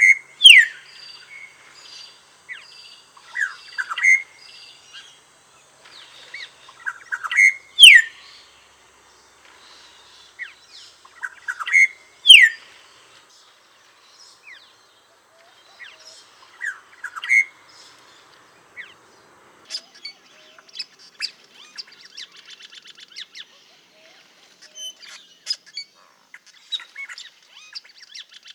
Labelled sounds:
Australasian Figbird (Sphecotheres vieilloti)
- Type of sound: call